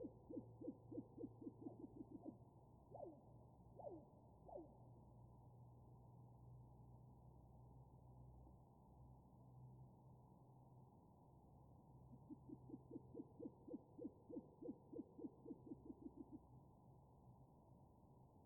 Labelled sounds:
Mottled Owl (Strix virgata)